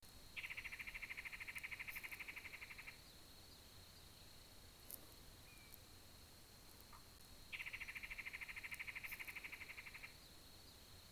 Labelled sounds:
Yellow-breasted Chat (Icteria virens)
- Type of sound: song
- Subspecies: virens
- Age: adult
- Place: Point Lookout State Park--Jacob's Farm, United States
- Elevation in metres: 0
- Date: 2022-05-14 6:30